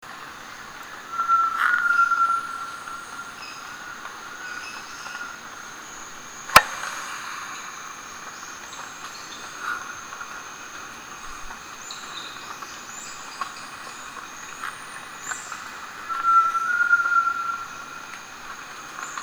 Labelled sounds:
Elusive Antpitta (Grallaria eludens)
- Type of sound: song
- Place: Purus River, Boca do Acre, State of Amazonas, Brazil
- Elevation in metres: 150
- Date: 2015-05-21 06:30
- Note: FCF01687 - Fonoteca Casa da Floresta